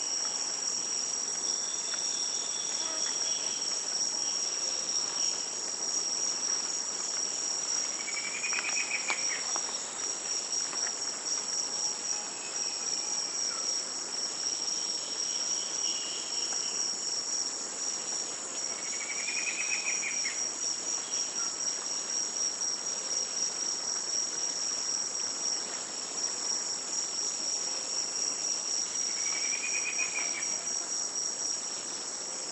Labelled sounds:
Ancient Antwren (Herpsilochmus gentryi)
- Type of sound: song